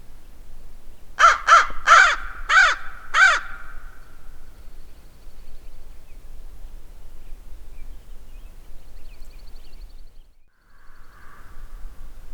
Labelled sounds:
American Crow (Corvus brachyrhynchos)
- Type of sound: call
- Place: Walker Ranch, Boulder County, Colorado, United States
- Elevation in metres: 2200
- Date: 2013-03-30 08:20
- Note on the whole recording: Occasional gaps of silence removed. Range ~25m, in taller pines away from the meadows. 2 individuals widely separated, calling at each other. Habitat is ponderosa pine woodland/forest in Front Range pediment